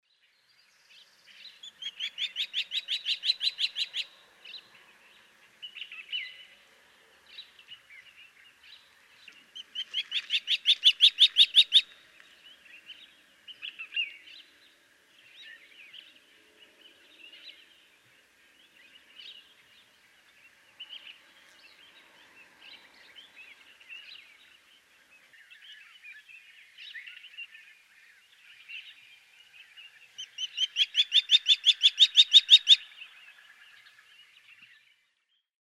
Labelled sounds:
Gabar Goshawk (Micronisus gabar)
- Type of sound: call
- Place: Roy's Rest Camp, Namibia
- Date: 2016-11-22 7:30